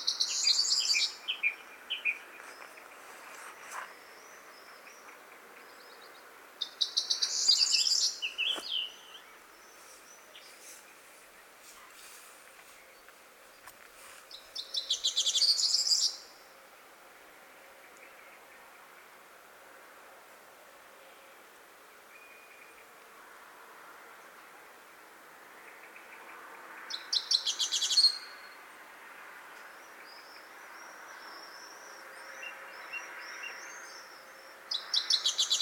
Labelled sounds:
Corn Bunting (Emberiza calandra)
- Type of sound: song